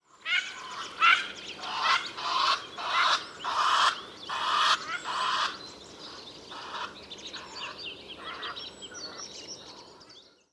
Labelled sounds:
Egyptian Goose (Alopochen aegyptiaca)
- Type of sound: flight call
- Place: Beringen, Vlaams-Brabant, Vlaanderen, Belgium
- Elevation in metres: 20
- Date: 2021-04-12 20:55